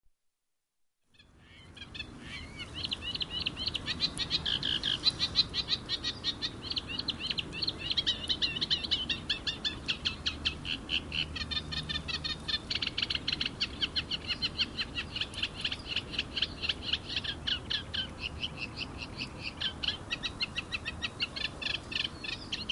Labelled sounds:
Eurasian Reed Warbler (Acrocephalus scirpaceus)
- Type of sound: song
- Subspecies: scirpaceus
- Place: Send, Surrey, England, United Kingdom